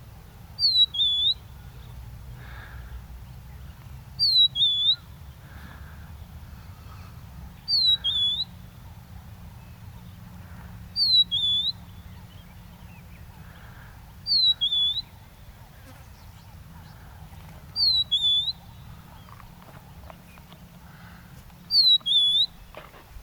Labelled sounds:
Rufous-naped Lark (Mirafra africana)
- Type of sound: call